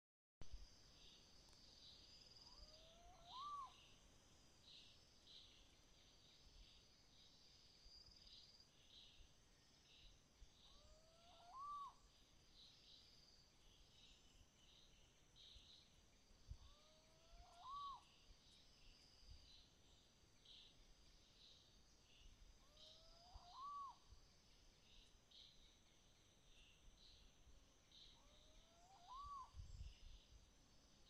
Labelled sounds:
White-crested Hornbill (Horizocerus albocristatus)
- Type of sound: call
- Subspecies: albocristatus
- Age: adult
- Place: Zortarpa, Yarmein, Nimba, Liberia
- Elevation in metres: 500
- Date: 2021-04-09 12:36